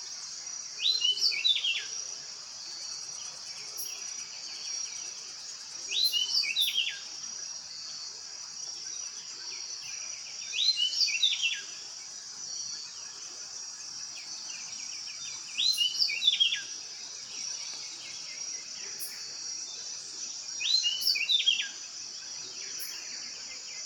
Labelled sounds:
Rufous-breasted Wren (Pheugopedius rutilus)
- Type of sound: song